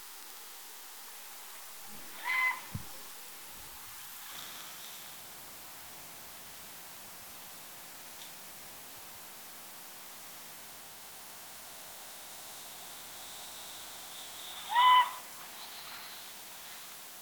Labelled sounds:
Boreal Owl (Aegolius funereus)
- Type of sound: call
- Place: Sunrise, Mount Rainier, Pierce County, Washington, United States
- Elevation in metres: 1900
- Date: 2015-09-30 03:30
- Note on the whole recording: This recording was made from the road edge facing down a rather steep slope covered in an open evergreen forest. The recoding was amplified